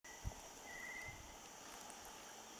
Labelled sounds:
Little Tinamou (Crypturellus soui)
- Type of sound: song
- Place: Libano, Tolima, Colombia
- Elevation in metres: 1900
- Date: 2014-03-18 17:00